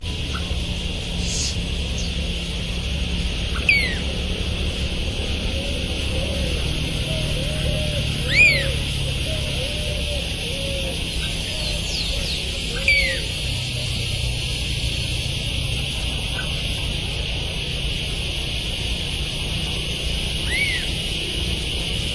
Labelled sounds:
Large Elaenia (Elaenia spectabilis)
- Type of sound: song
- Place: Arenitas Blancas, Salto, Uruguay
- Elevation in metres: 14
- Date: 2014-01-04 09:30